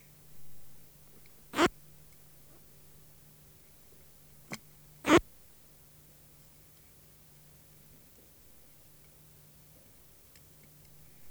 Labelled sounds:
Poecilimon luschani
- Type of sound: calling song